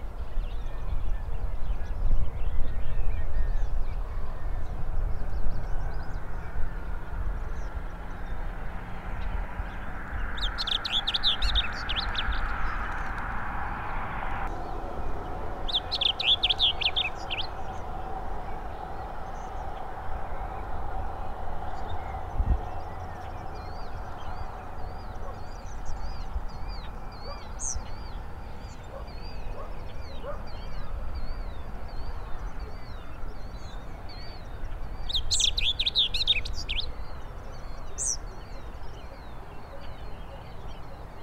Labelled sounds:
Blue Grosbeak (Passerina caerulea)
- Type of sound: song